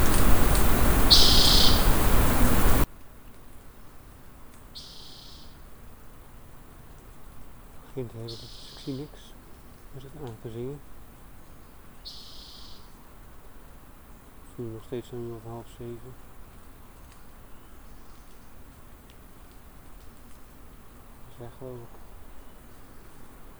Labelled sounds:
Spotted Towhee (Pipilo maculatus)
- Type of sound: song